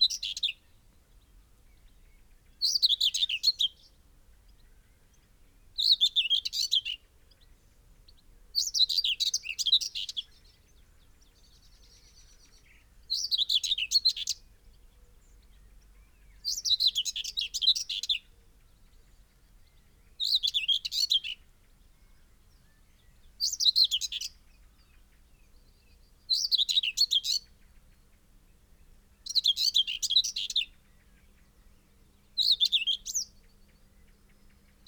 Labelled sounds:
Common Whitethroat (Curruca communis)
- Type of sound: song